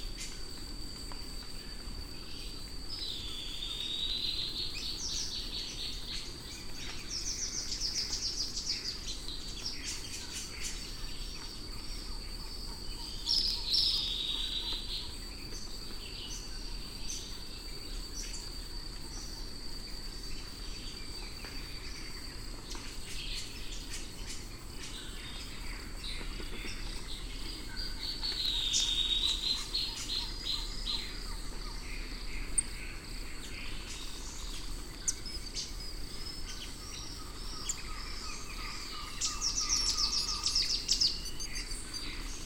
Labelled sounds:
Streak-capped Antwren (Terenura maculata)
- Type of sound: call